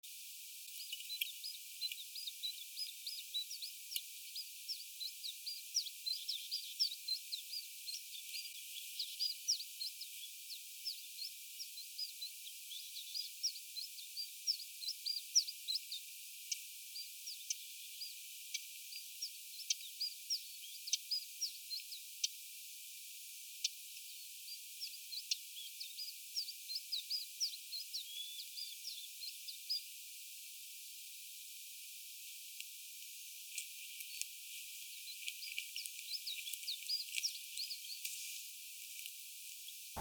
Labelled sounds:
Common Chiffchaff (Phylloscopus collybita)
- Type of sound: song
- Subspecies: tristis
- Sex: male
- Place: Shieli District, Kyzylorda Province, Kazakhstan
- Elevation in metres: 140
- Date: 2014-05-01 18:00